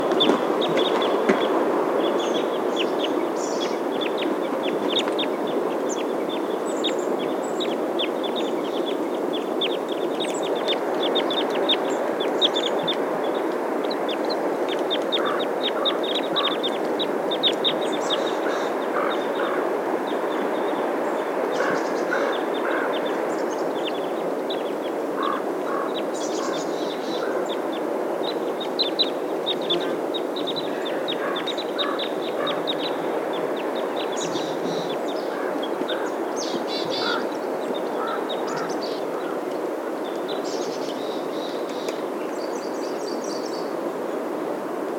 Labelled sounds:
Red Crossbill (Loxia curvirostra)
- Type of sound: call, flight call
- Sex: male
- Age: adult
- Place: Blue Ridge, San Gabriel Mountains, Los Angeles County, California, United States
- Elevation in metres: 2400
- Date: 2019-10-27 15:15
- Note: Type 2 flight calls and toop calls. Recorded in an area with extensive Jeffrey pine, white fir, and sugar pine. The Jeffrey pines were loaded with open cones. There were about 20 red crossbills in this area at the time. Equipment: Sony PCM-M10, a Sennheiser ME62, and a Telinga 22 inch parabola hand-held